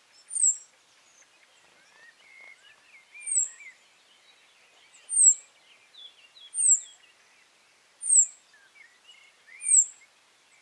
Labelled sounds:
Cirl Bunting (Emberiza cirlus)